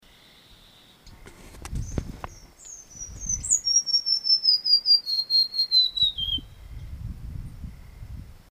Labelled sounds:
White-rimmed Warbler (Myiothlypis leucoblephara)
- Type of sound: song
- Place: Serra de Geral, Brazil
- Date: 2011-04-25